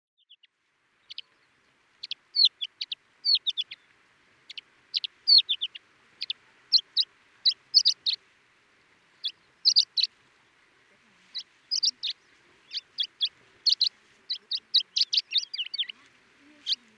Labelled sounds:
Blanford's Lark (Calandrella blanfordi)
- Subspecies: erlangeri